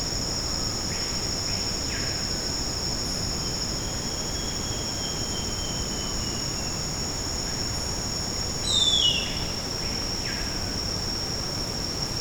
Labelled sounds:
Black-faced Hawk (Leucopternis melanops)
- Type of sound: song